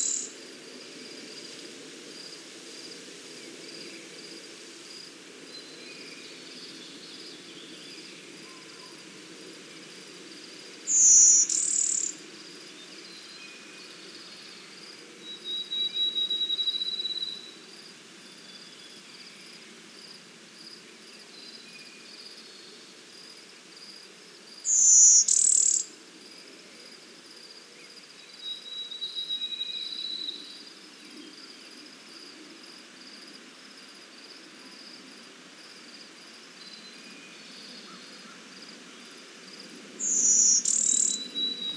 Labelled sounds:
Blue-winged Warbler (Vermivora cyanoptera)
- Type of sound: song